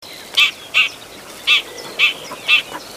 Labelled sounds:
Red-backed Shrike (Lanius collurio)
- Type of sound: call
- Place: Mokrzyca Wielka, Western Pomerania, Poland
- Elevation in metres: 0
- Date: 2014-05-14 17:00